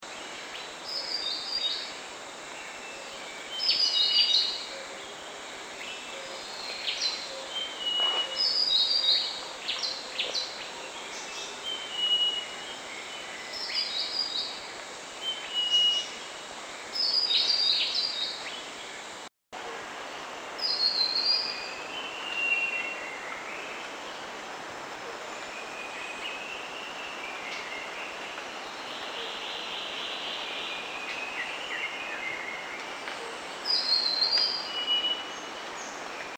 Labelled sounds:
Grey-headed Canary-flycatcher (Culicicapa ceylonensis)
- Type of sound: song
- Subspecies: antioxantha
- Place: Sabah: "Borneo Rainforest Lodge", 64 km W Lahad Datu, Borneo, Malaysia
- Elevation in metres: 290
- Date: 1996-07-31
- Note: Ref.: Borneo2: 30:58-31:17, 32:14-32:31